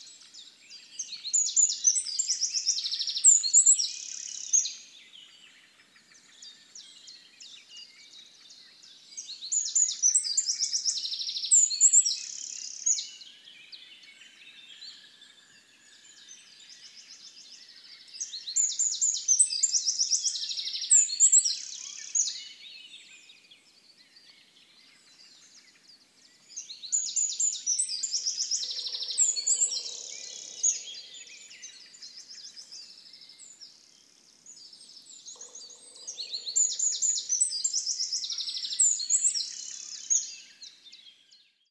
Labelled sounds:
Eurasian Wren (Troglodytes troglodytes)
- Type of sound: song